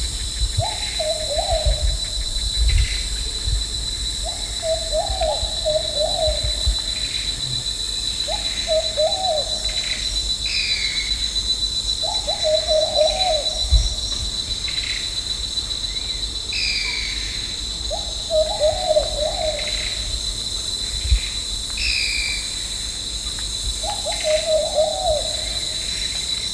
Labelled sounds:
Plumbeous Pigeon (Patagioenas plumbea)
- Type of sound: call